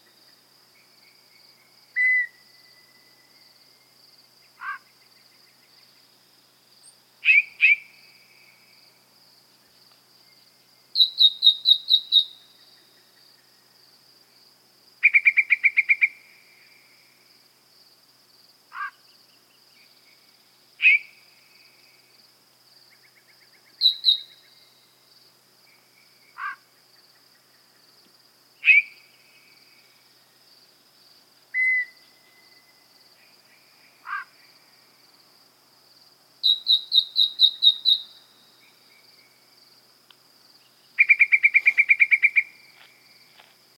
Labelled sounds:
Yellow-breasted Chat (Icteria virens)
- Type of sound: song